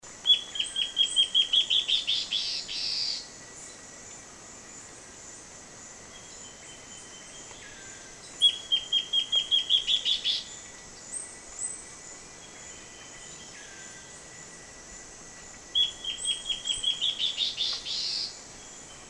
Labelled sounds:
Guianan Warbling Antbird (Hypocnemis cantator)
- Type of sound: song
- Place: Brazil Vivenda Fênnix, Ramal do Urubuí, Presidente Figueiredo, Amazonas, Brazil
- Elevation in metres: 90
- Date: 2009-10-30 09:00